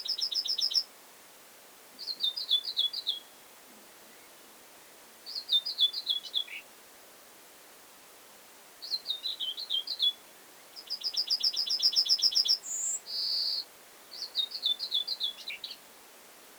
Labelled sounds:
Common Whitethroat (Curruca communis)
- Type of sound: song